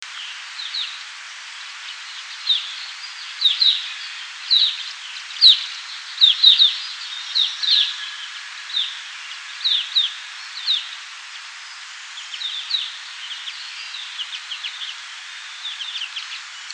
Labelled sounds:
Evening Grosbeak (Hesperiphona vespertina)
- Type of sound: flight call
- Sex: female, male
- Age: adult
- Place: 2310 North Wygant Street, North Portland, Multnomah County, Oregon, United States
- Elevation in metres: 60
- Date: 2019-05-05 09:45